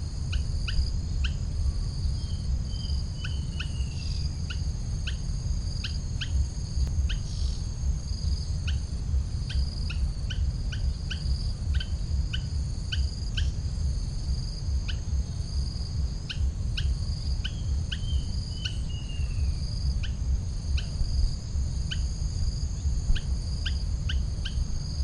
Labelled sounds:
Radde's Warbler (Phylloscopus schwarzi)
- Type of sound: call